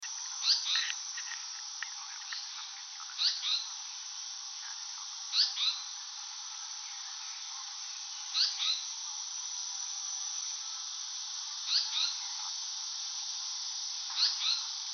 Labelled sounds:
Amur Paradise Flycatcher (Terpsiphone incei)
- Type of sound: call
- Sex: female
- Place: Hangzhou Botanical Gardens, Hangzhou Shi, Zhejiang Sheng, China
- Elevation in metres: 20
- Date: 2011-07-10 07:00